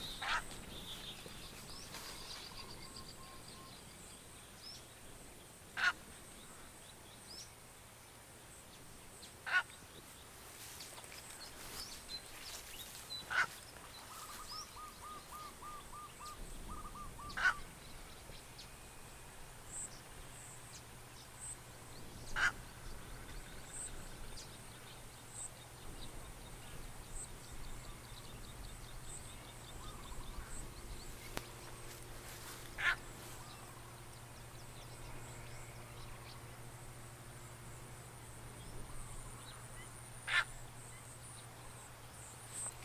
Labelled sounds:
Little Egret (Egretta garzetta)